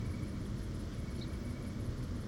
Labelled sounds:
Ortolan Bunting (Emberiza hortulana)
- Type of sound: nocturnal flight call
- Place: Saint-Junien, Haute-Vienne, Nouvelle-Aquitaine, France
- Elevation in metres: 220
- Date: 2021-09-21 22:34